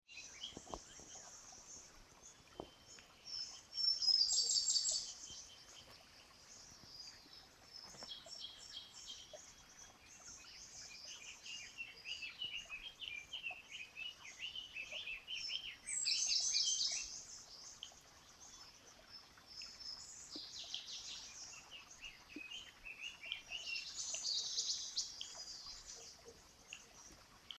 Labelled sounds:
Indian Blue Robin (Larvivora brunnea)
- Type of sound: call
- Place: Lava, Darjeeling, West Bengal, India
- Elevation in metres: 2100
- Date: 2016-05-21 10:00